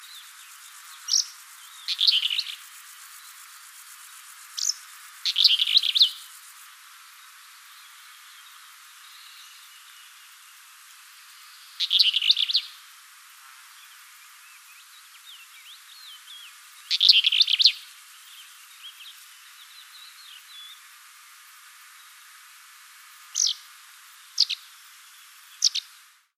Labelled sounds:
Eastern Black-eared Wheatear (Oenanthe melanoleuca)
- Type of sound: song
- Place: Ipsilou Monastery, Greece
- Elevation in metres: 320
- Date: 2014-04-23 10:30